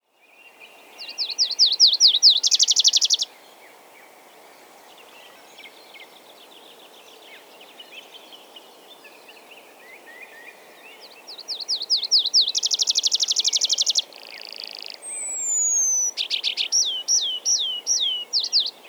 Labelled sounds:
Tree Pipit (Anthus trivialis)
- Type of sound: song
- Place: Sipoonkorpi, Sipoo, Uusimaa, Finland
- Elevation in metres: 40
- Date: 2021-04-30 07:10